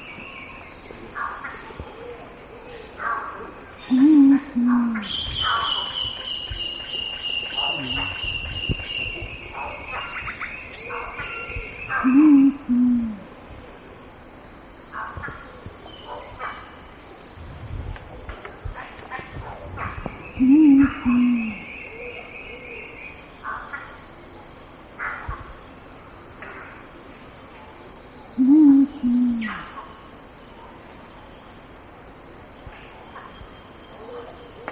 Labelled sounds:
Pinon's Imperial Pigeon (Ducula pinon)
- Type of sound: song